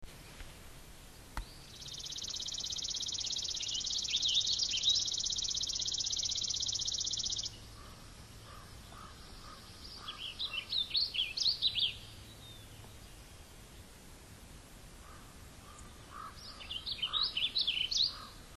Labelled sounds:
Chipping Sparrow (Spizella passerina)
- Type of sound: Song
- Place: Little Green Lake, Cariboo, British Columbia, Canada
- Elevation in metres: 1300
- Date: 2010-06-19 07:20